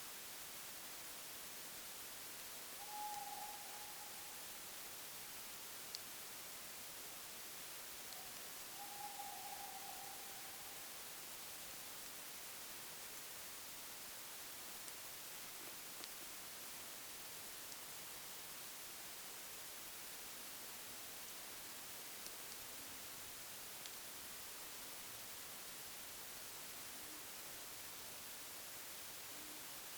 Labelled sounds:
Tawny Owl (Strix aluco)
- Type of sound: song